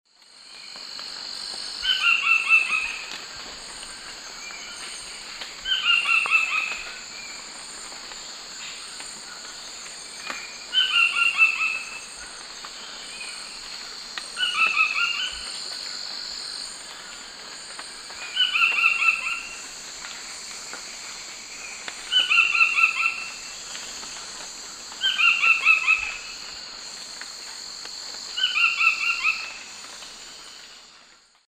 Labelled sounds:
Buff-throated Foliage-gleaner (Automolus ochrolaemus)
- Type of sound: song
- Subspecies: turdinus
- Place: Sucumbíos: 'Sacha Lodge', n bank Río Napo, Ecuador
- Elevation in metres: 220